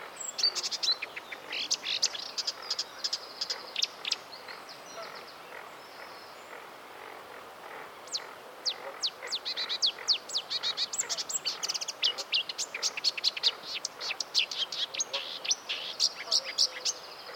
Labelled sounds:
Marsh Warbler (Acrocephalus palustris)
- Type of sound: song